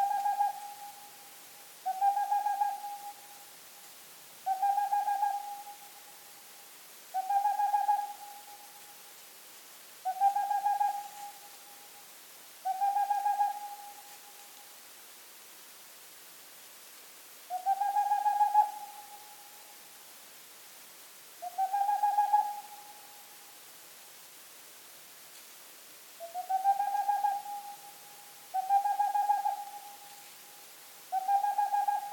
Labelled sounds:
Boreal Owl (Aegolius funereus)
- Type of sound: song